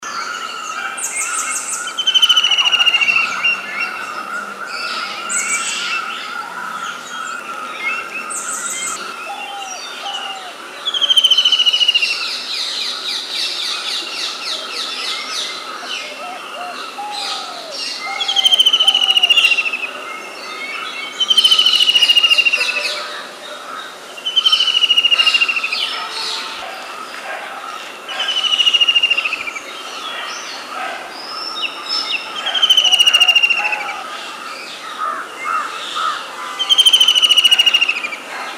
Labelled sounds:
White-throated Kingfisher (Halcyon smyrnensis)
- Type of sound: song
- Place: Udawattakele, Kandy, Sri Lanka
- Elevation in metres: 600
- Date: 2007-03-15 17:30
- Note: One perched in dead tree above the road, replying to other bird in distance. Near Green Woods lodge